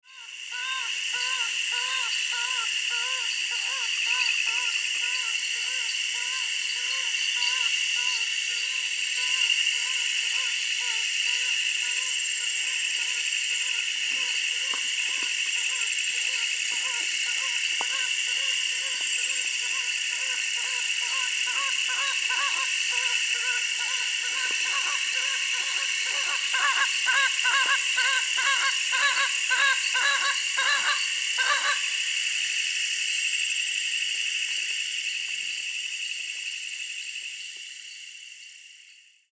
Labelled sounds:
Spot-breasted Ibis (Bostrychia rara)
- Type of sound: call
- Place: Nsuta Forest, Ghana
- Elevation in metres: 60
- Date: 2017-11-06 18:14